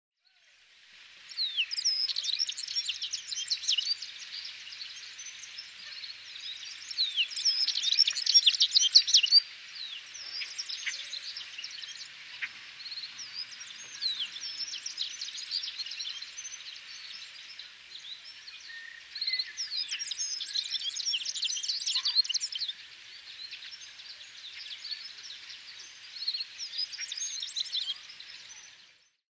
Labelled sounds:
Cape Canary (Serinus canicollis)
- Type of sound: song
- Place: Wakkerstroom area, Kwazulu-Natal, South Africa
- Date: 2014-11-06 11:00